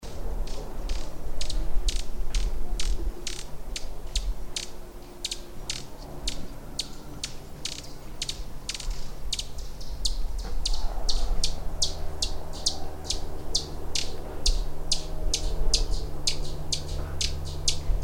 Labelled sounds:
Sparkling Violetear (Colibri coruscans)
- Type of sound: call
- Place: Rogitama, Arcabuco, Colombia
- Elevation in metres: 2600
- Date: 2018-07-12 06:32